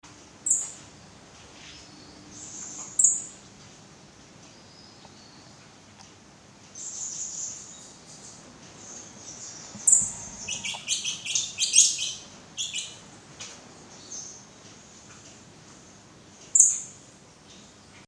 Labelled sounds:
Barbados Bullfinch (Loxigilla barbadensis)
- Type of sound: call, song
- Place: Sion Hill, Saint James, Barbados
- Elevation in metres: 190
- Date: 2018-04-08 07:30